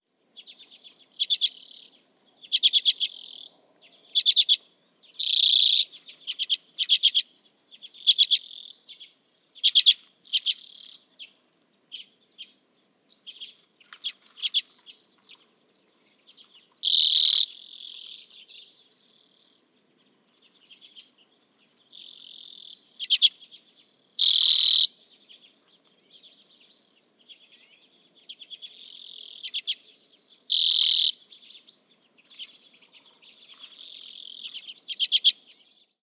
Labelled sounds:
Common Redpoll (Acanthis flammea)
- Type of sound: call
- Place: Umeå stad, Västerbottens län, Sweden
- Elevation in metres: 10
- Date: 2022-03-04 08:00